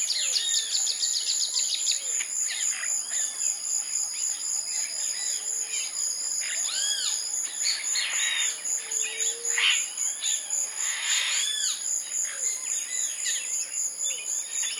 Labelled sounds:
Oriole Blackbird (Gymnomystax mexicanus)